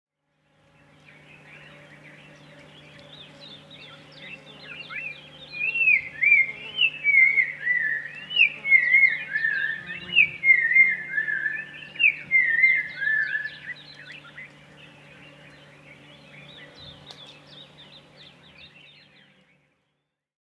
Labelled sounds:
Black-crowned Tchagra (Tchagra senegalus)
- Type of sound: song
- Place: Kafue National Park, Zambia
- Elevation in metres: 1100
- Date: 2023-08-24 07:00